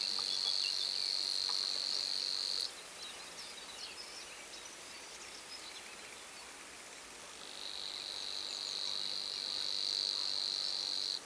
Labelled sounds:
Savi's Warbler (Locustella luscinioides)